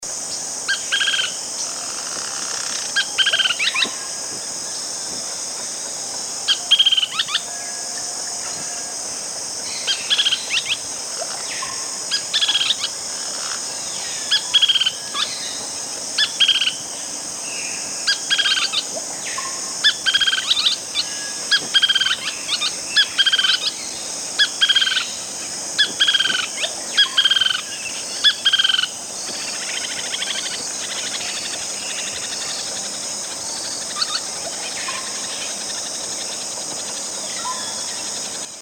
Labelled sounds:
Dark-breasted Spinetail (Synallaxis albigularis)
- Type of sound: song
- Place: Amazonia Lodge, Alto Madre de Dios, Peru
- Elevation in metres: 500
- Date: 2004-10-17
- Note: Not seen, responding play back, probably 2 birds